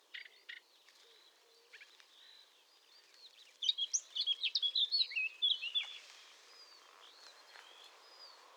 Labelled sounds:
Eurasian Blackcap (Sylvia atricapilla)
- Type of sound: flight call, nuptial call
- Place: Davron, Yvelines, Île-de-France, France
- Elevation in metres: 110
- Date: 2020-04-25 07:00